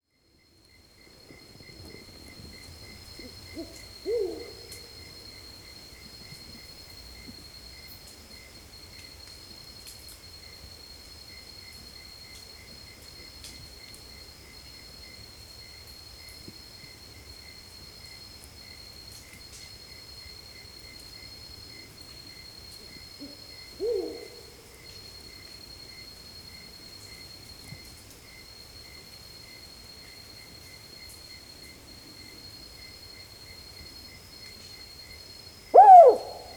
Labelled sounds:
Black-banded Owl (Strix huhula)
- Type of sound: call, song
- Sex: female, male
- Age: adult
- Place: Cachoeira do Grotão - CO 1, Brasilia, Federal District, Brazil
- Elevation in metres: 950
- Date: 2024-01-18 03:36
- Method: in the hand
- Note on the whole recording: Cerrado, mata seca, as corujas já vocalizavam quando cheguei ao local. Gravei até que elas se calassem. Vi quando uma delas voou sobre a estrada. Cerca de 1 hora mais tarde eu já me afastara desse local e voltei a ouvi-las